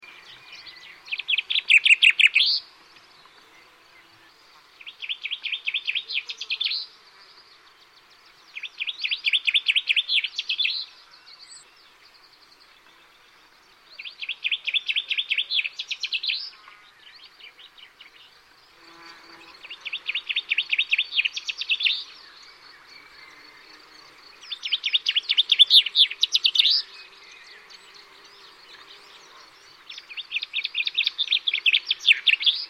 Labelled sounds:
Common Chaffinch (Fringilla coelebs)
- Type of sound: song
- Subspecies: palmae
- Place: Isla de la Palma (near Barlovento), Santa Cruz de Tenerife, Canarias, Spain
- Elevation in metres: 800
- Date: 1991-03-29 10:00
- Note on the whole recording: degraded Canary laurel